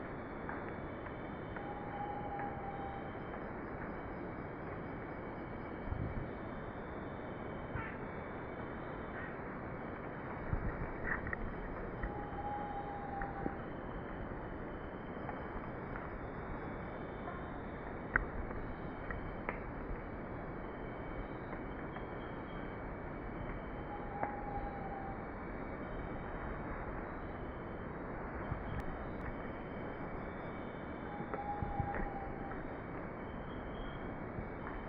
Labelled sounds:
Thrush-like Antpitta (Myrmothera campanisona)
- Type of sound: song
- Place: Rio Bigal Biological Reserve, Orellana, Ecuador
- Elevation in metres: 950
- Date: 2021-09-18 18:30